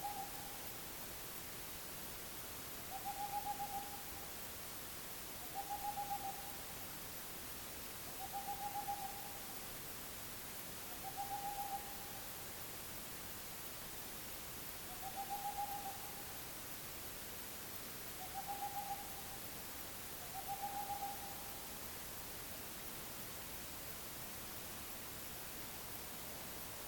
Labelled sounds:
Boreal Owl (Aegolius funereus)
- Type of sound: song